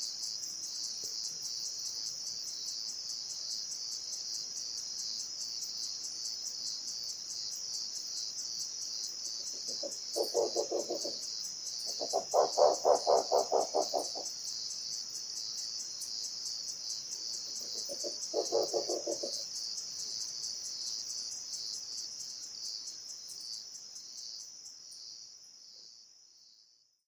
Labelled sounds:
Rusty-barred Owl (Strix hylophila)
- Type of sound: song